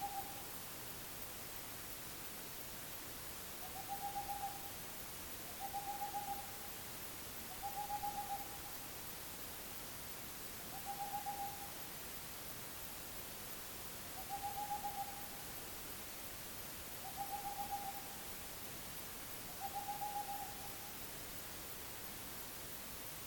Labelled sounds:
Boreal Owl (Aegolius funereus)